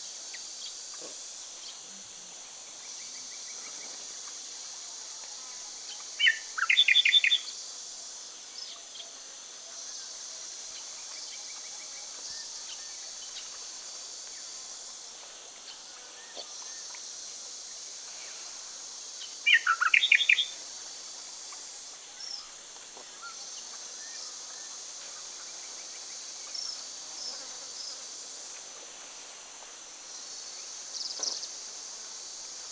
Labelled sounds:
Lesser Swamp Warbler (Acrocephalus gracilirostris)